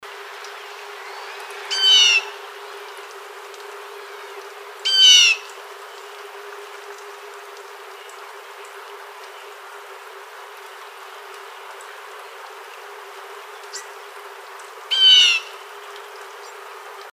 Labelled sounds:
Blue Jay (Cyanocitta cristata)
- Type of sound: call
- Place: West Chicago, DuPage County, Illinois, United States
- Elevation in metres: 240
- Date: 2016-04-06 11:41